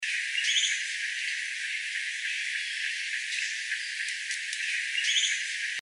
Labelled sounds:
Eared Pygmy Tyrant (Myiornis auricularis)
- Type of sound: call
- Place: ReBio da Vista Chinesa - Rio de Janeiro - RJ, Brazil
- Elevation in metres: 350
- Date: 2007-11-09 11:50